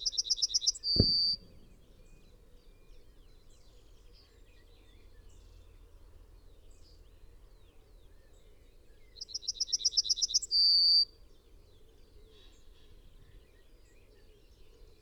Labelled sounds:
Yellowhammer (Emberiza citrinella)
- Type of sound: song